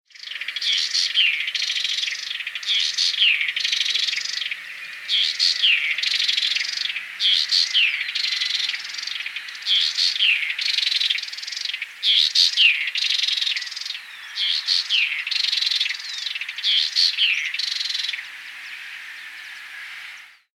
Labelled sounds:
Apolinar's Wren (Cistothorus apolinari)
- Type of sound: song
- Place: Laguna Fuquene, Cundinamarca, Colombia
- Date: 2010-01-06 06:00